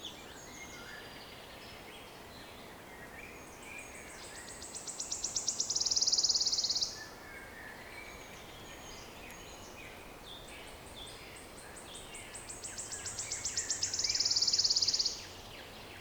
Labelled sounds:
Wood Warbler (Phylloscopus sibilatrix)
- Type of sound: song